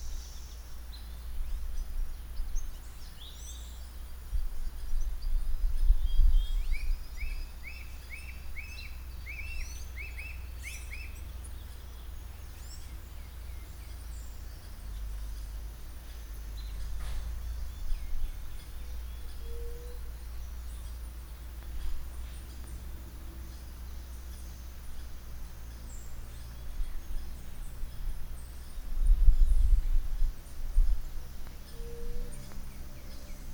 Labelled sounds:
Ornate Hawk-Eagle (Spizaetus ornatus)
- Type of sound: song